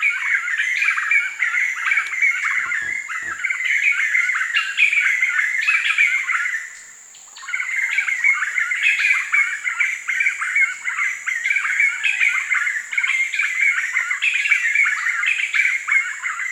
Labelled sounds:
Black-fronted Nunbird (Monasa nigrifrons)